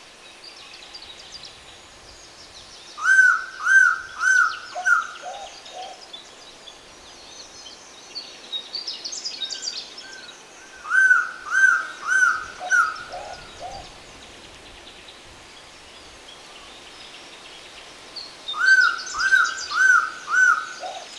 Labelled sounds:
Running Coua (Coua cursor)
- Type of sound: song